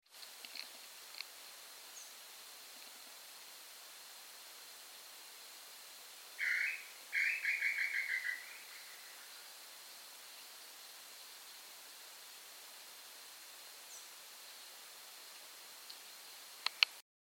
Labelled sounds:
Tataupa Tinamou (Crypturellus tataupa)
- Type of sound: song
- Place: Belo Oriente, Minas Gerais, Brazil
- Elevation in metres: 260
- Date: 2014-03-19 09:00